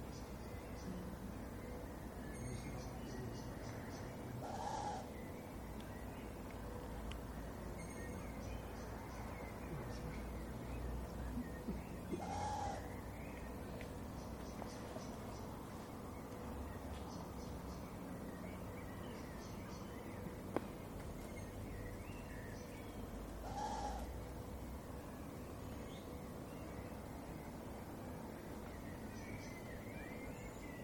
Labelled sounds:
Long-eared Owl (Asio otus)